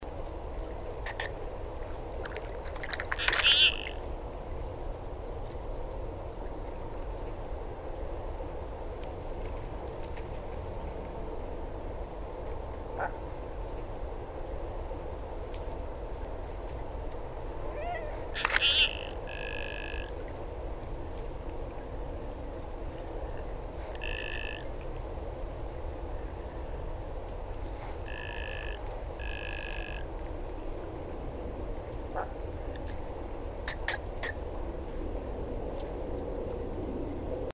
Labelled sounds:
Common Goldeneye (Bucephala clangula)
- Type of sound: call
- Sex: male
- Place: Philadelphia, Philadelphia County, Pennsylvania, United States
- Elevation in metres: 10
- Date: 2014-03-05 14:50
- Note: head-throw display